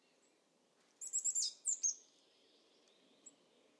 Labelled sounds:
Willow Tit (Poecile montanus)
- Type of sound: alarm call, call, interaction calls, thin alarm calls
- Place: La Chaux-du-Dombief, Jura, Bourgogne-Franche-Comté, France
- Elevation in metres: 1000
- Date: 2021-04-17 07:30